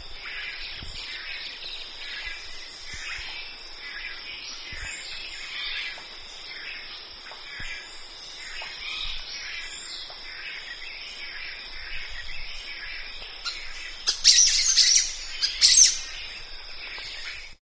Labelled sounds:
Sulphur-bellied Flycatcher (Myiodynastes luteiventris)